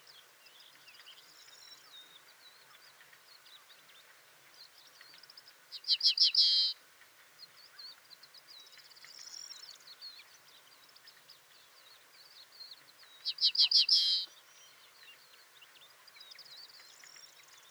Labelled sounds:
Cretzschmar's Bunting (Emberiza caesia)
- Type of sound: song